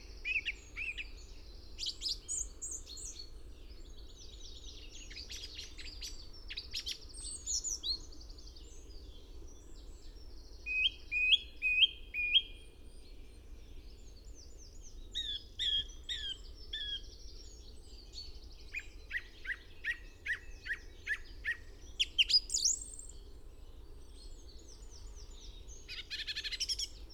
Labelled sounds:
Song Thrush (Turdus philomelos)
- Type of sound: song